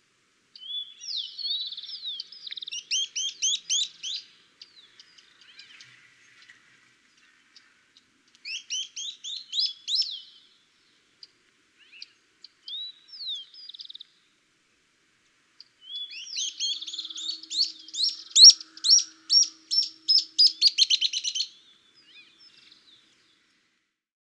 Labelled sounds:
Rock Earthcreeper (Ochetorhynchus andaecola)
- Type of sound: song